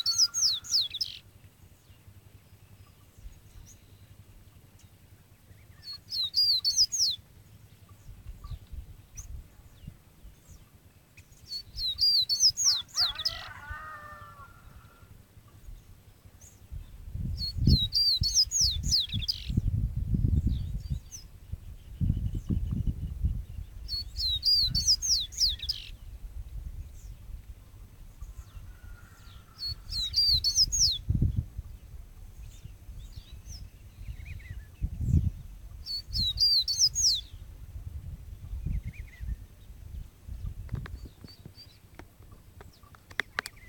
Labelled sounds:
Yellow-bellied Seedeater (Sporophila nigricollis)
- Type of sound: song